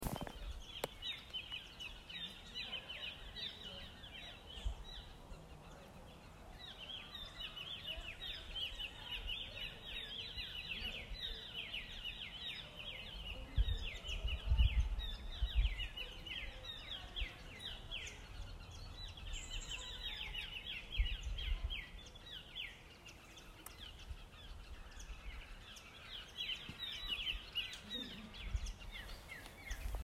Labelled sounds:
Yellow-tufted Honeyeater (Lichenostomus melanops)
- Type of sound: call
- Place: Hanging Rock (near Woodend), Macedon Ranges Shire, Victoria, Australia
- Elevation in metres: 600
- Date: 2020-07-11 12:10
- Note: A flock of birds high up in the trees above the trail before it reaches the rock. I didn't have binoculars with me but they looked about the size of a Honeyeater (lichenostomus or melithreptus)